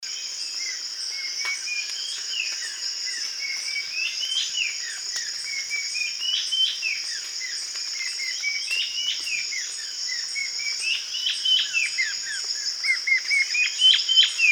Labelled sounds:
Amazonian Streaked Antwren (Myrmotherula multostriata)
- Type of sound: call
- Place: Cristalino Jungle Lodge, MT, Brazil
- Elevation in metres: 260
- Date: 2003-11-30 05:29
- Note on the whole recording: seasonally flooded forest